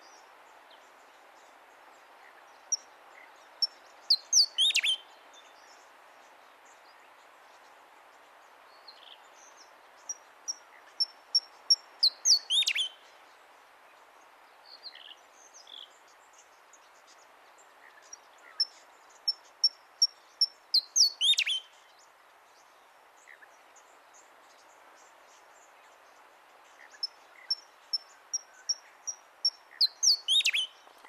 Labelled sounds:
Rufous Bristlebird (Dasyornis broadbenti)
- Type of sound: song